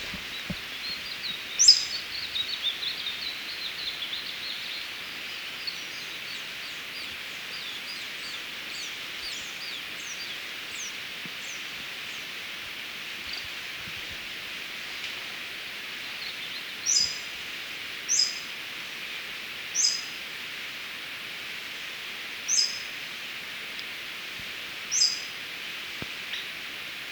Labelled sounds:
Purple-bearded Bee-eater (Meropogon forsteni)
- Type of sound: call
- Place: Lore Lindu National Park, Sulawesi, Indonesia
- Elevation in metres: 1900
- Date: 1997-08-08